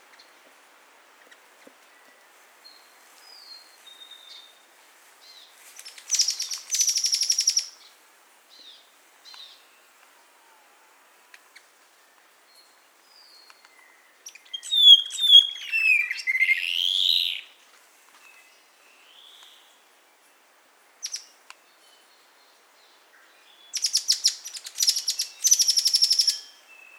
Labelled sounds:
Yellowhead (Mohoua ochrocephala)